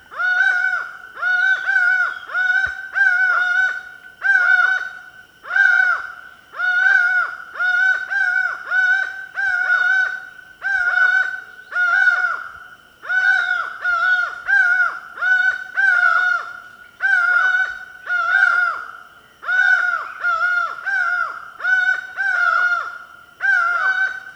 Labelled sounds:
Laughing Falcon (Herpetotheres cachinnans)
- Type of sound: song